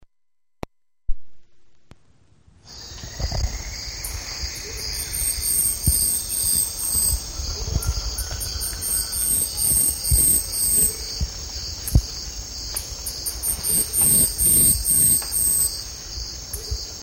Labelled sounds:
Pectoral Sparrow (Arremon taciturnus)
- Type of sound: song
- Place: Manu Wildlife Centre, Madre de Dios, Peru
- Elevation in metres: 320